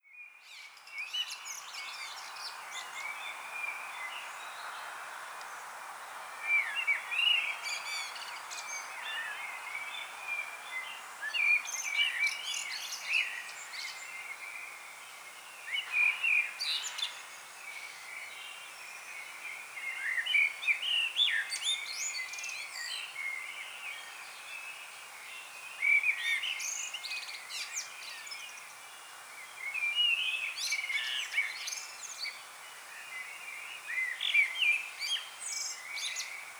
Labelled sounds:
Common Blackbird (Turdus merula)
- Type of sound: song
- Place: Rethimno (near Adelianos Kampos), Crete, Crete Region, Greece
- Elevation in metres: 0
- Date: 2019-04-27 04:42